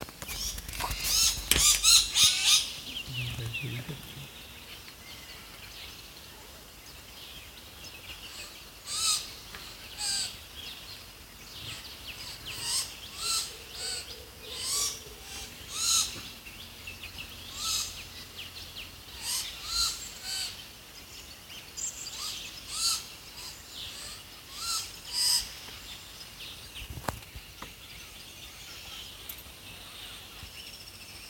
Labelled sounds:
Blue-winged Parakeet (Psittacula columboides)
- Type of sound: call, song
- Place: Coimbatore, Tamil Nadu, India
- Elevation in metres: 650
- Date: 2019-07-29 13:00
- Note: A few bids on top a barren tree calling. Recorded with Yu Yureka2/RecForge II/ocenaudio